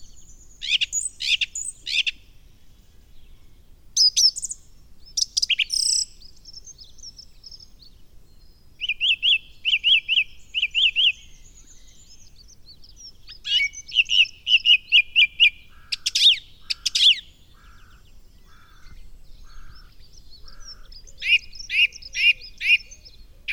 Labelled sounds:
Song Thrush (Turdus philomelos)
- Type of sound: song